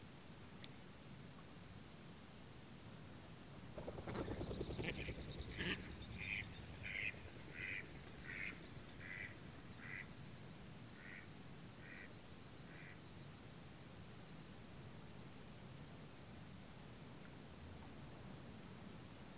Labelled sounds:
Mallard (Anas platyrhynchos)
- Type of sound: nocturnal flight call
- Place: Derrynafinnia, County Cork, Ireland
- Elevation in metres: 0
- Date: 2022-09-28 00:00